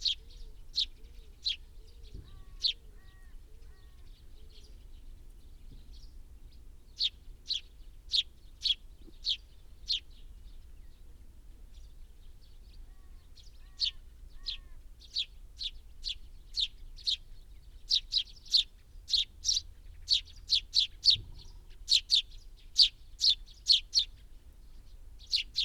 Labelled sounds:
Eurasian Tree Sparrow (Passer montanus)